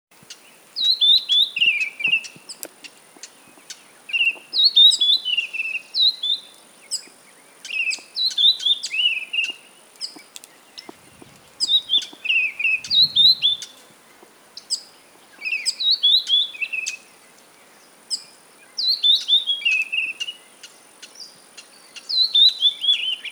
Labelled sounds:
White-browed Scrub Robin (Cercotrichas leucophrys)
- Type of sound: song
- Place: Lubombo Region, Swaziland
- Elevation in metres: 170
- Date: 2018-09-15 10:53